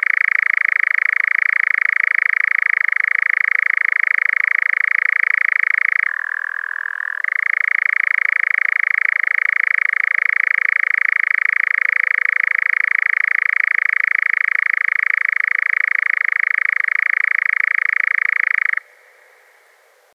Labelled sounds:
European Nightjar (Caprimulgus europaeus)
- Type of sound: song